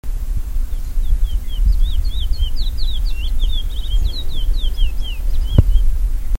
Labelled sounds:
Chestnut-bellied Seed Finch (Sporophila angolensis)
- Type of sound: song
- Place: Tafelberg, Suriname
- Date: 2005-03-23